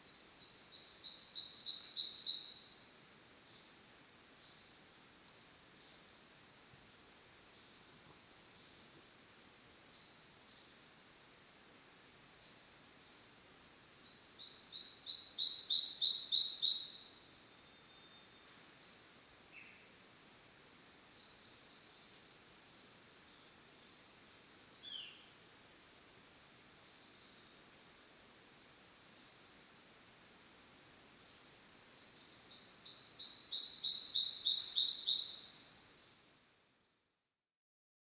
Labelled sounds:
Rufous Scrubbird (Atrichornis rufescens)
- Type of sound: song